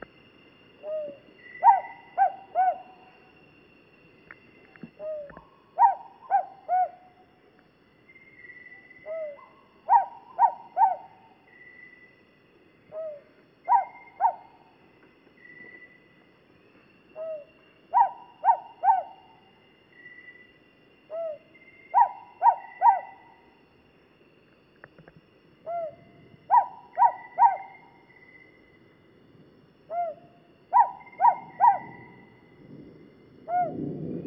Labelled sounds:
Luzon Hawk-Owl (Ninox philippensis)
- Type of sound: call
- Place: Rajah Sikatuna NP, Bohol, Philippines
- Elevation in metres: 380
- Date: 2016-05-20 21:00